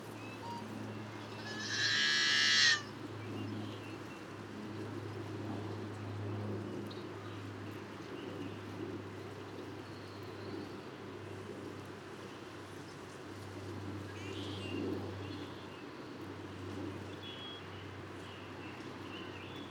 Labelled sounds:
Yellow-headed Blackbird (Xanthocephalus xanthocephalus)
- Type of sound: call, song
- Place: Iona Beach Regional Park, British Columbia, Canada
- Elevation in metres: 10
- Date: 2019-05-24 08:00